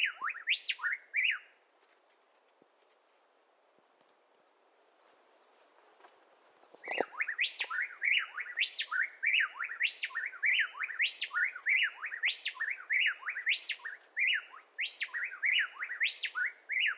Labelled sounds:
Plain-tailed Wren (Pheugopedius euophrys)
- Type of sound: duet